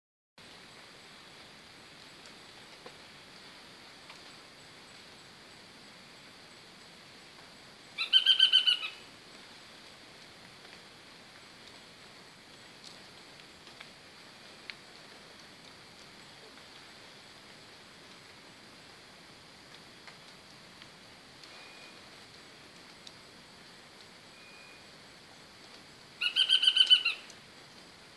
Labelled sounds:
Narino Tapaculo (Scytalopus vicinior)
- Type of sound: call
- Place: RNA Las Tangaras, Choco, Colombia
- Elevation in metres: 1750
- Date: 2014-09-21 08:30